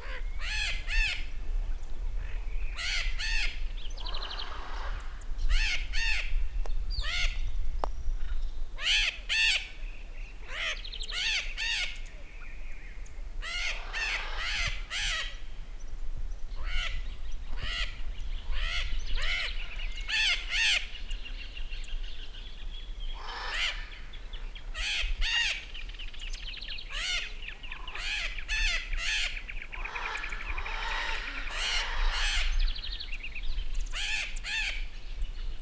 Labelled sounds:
Golden-collared Macaw (Primolius auricollis)
- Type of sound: call